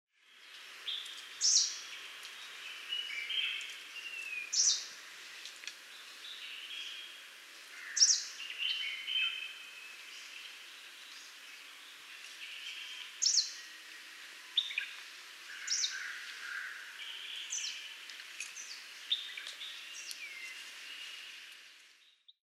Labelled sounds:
Greenish Warbler (Phylloscopus trochiloides)
- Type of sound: call
- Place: Cairn Hill Forest, Ooty, The Nilgiris County, Tamil Nadu, India
- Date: 2017-04-17 10:30